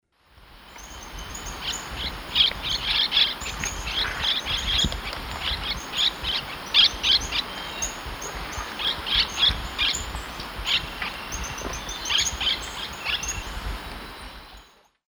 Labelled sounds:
Spot-winged Parrotlet (Touit stictopterus)
- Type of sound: flight call
- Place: Napo: upper Cordillera de los Huacamayos, Ecuador
- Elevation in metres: 1900
- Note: Moore et al. 2013: Bird Sounds of Ecuador DVD Group of 8